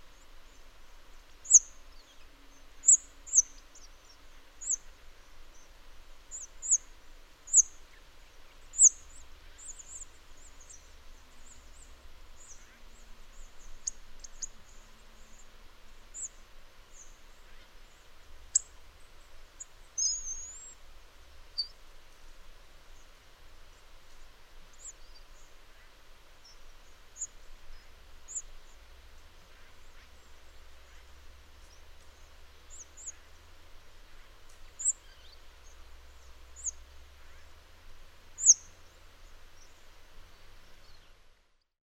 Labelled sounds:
Hawfinch (Coccothraustes coccothraustes)
- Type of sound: call